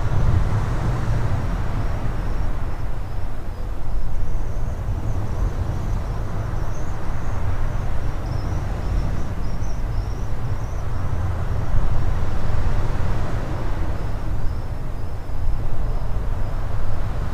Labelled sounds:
White-rumped Swift (Apus caffer)